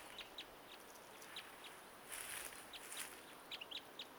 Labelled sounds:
Red Crossbill (Loxia curvirostra)
- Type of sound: call, flight call
- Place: Nairn, Laikenbuie farm, United Kingdom
- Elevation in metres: 70
- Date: 2019-05-11 14:30